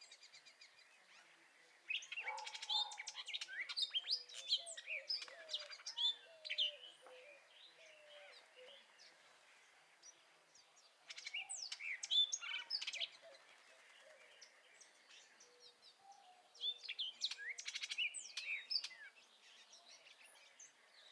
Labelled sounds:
Hooded Oriole (Icterus cucullatus)
- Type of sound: song